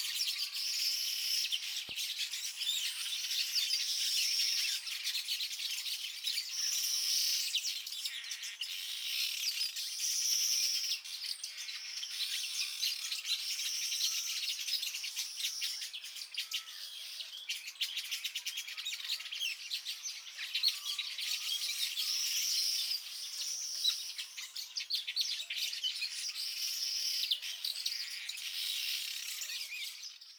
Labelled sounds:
Village Weaver (Ploceus cucullatus)
- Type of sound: song